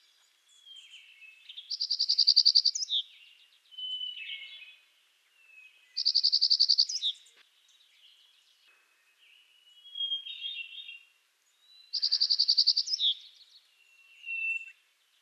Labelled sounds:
Yellow-eyed Junco (Junco phaeonotus)
- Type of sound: song